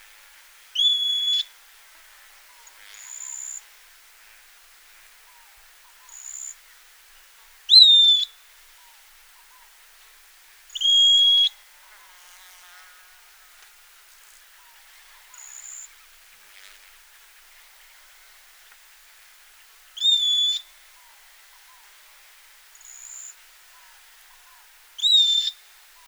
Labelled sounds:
Southern Beardless Tyrannulet (Camptostoma obsoletum)
- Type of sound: chamado